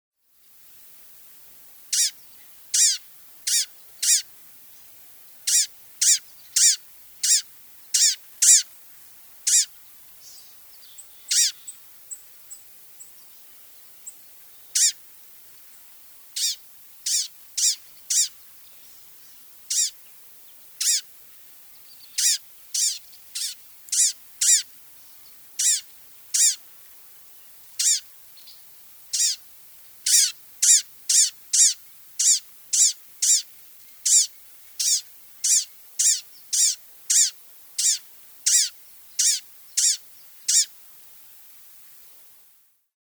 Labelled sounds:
Blue-grey Gnatcatcher (Polioptila caerulea)
- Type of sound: begging call
- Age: juvenile
- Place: Kitchen Creek Rd (north section) Cleveland National Forest, San Diego Co, California, United States
- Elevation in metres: 1600
- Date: 2021-08-28 07:23
- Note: a full-size juvenile following an adult, some begging behavior